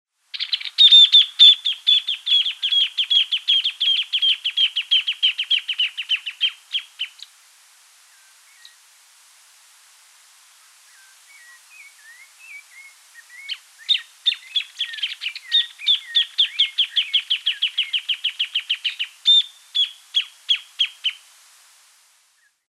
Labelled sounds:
Greater Thornbird (Phacellodomus ruber)
- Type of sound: song
- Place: PN Mburucuya, Corrientes, Argentina
- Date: 1989-09-12